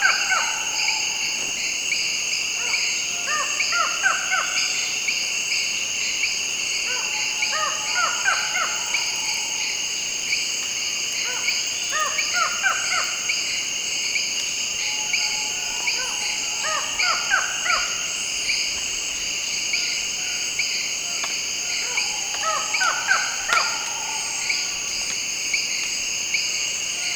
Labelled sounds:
Lined Forest Falcon (Micrastur gilvicollis)
- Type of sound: call